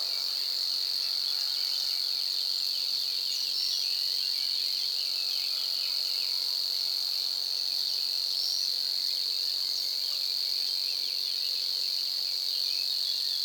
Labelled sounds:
Savi's Warbler (Locustella luscinioides)